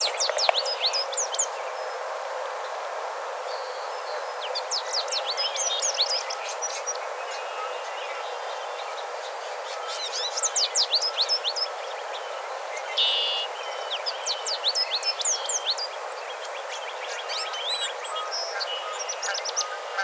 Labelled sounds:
American Goldfinch (Spinus tristis)
- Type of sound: song
- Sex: male
- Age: adult
- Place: Hawk Rise Sanctuary (near Linden), Union County, New Jersey, United States
- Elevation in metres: 0
- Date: 2020-04-07 07:00